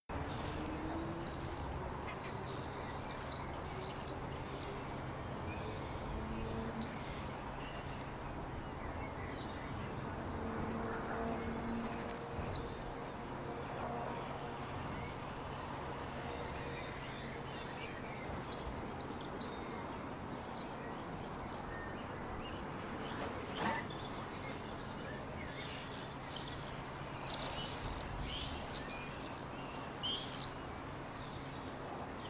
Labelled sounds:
Common Swift (Apus apus)
- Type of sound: call, flight call
- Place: Dover District (near Sandwich), Kent, England, United Kingdom
- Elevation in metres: 10
- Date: 2015-06-26 21:00
- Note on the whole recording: Group screaming and various 'chit' calls around nesting sites in church roof. Apologies for traffic noise